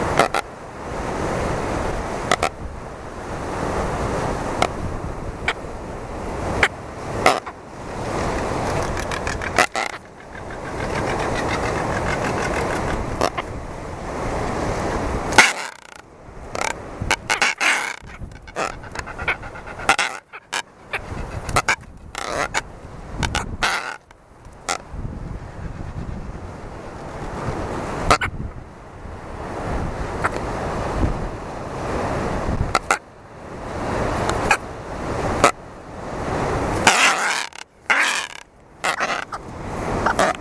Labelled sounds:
Red-footed Booby (Sula sula)
- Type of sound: call
- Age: juvenile
- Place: Tromelin Island, France
- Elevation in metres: 10
- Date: 2013-04-30 11:00
- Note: Sounds of adult and chick from the nest